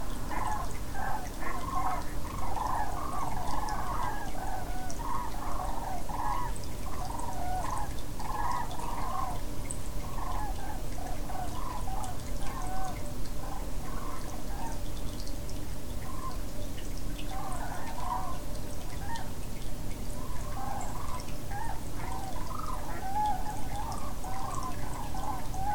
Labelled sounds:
Common Crane (Grus grus)